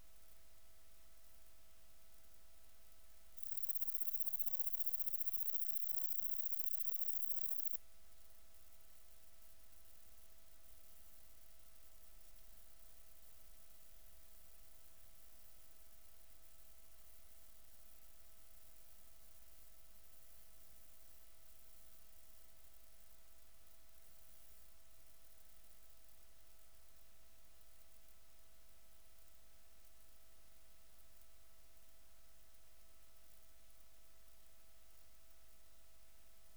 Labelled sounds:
Pyrenean Bush-cricket (Antaxius hispanicus)